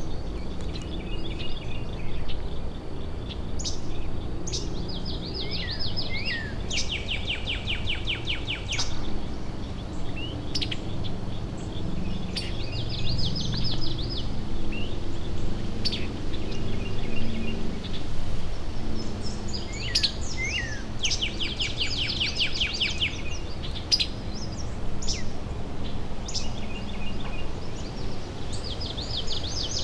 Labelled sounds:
Least Flycatcher (Empidonax minimus)
- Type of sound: song